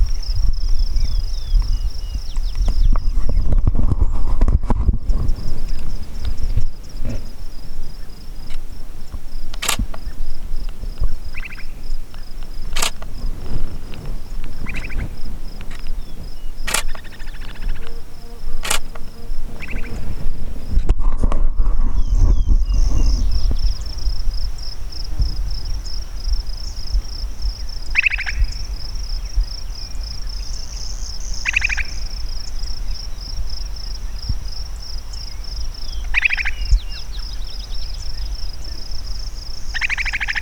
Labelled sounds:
Upland Sandpiper (Bartramia longicauda)